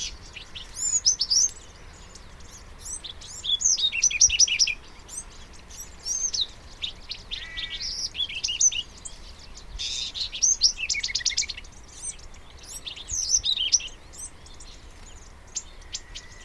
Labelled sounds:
Bewick's Wren (Thryomanes bewickii)